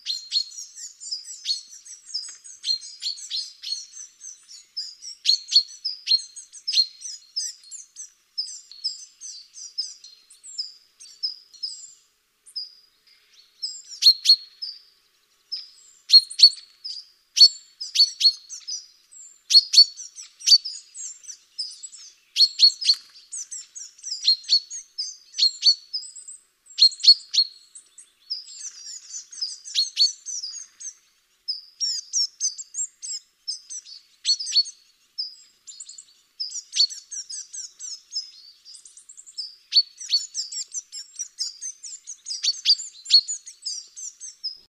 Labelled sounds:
Coal Tit (Periparus ater)
- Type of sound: call